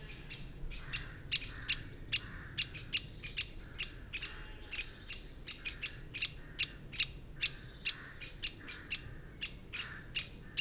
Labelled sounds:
Great Spotted Woodpecker (Dendrocopos major)
- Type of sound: alarm call, call
- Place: Ryedale District (near West Heslerton), North Yorkshire, England, United Kingdom
- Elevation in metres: 170
- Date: 2014-06-11 07:23
- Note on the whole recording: Great spotted woodpecker call ... not filtered ... parabolic ... recorded near to nest